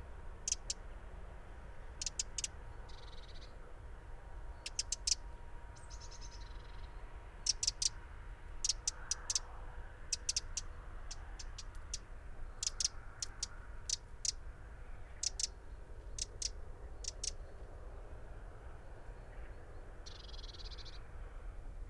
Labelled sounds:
Eurasian Wren (Troglodytes troglodytes)
- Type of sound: call